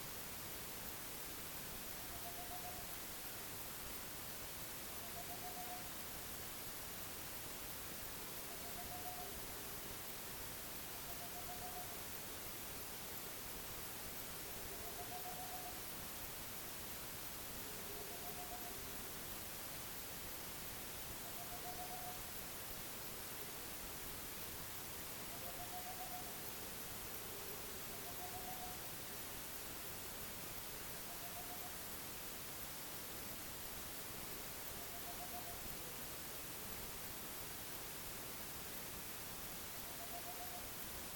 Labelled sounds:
Boreal Owl (Aegolius funereus)
- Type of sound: song